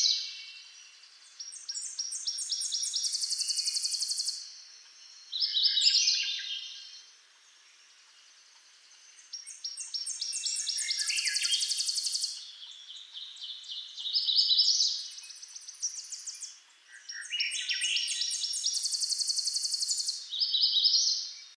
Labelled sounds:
Magnolia Warbler (Setophaga magnolia)
- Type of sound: song